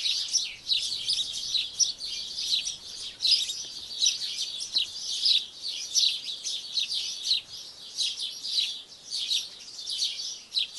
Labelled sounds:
House Sparrow (Passer domesticus)